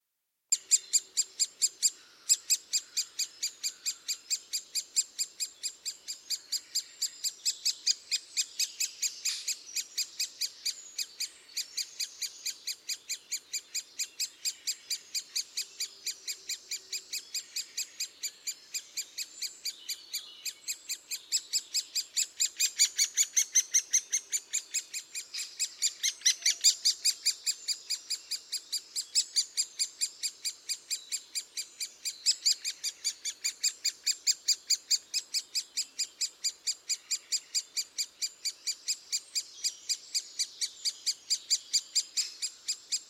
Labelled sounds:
Great Spotted Woodpecker (Dendrocopos major)
- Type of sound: alarm call
- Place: Moirans, France
- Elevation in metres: 185
- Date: 2001-05-27 07:30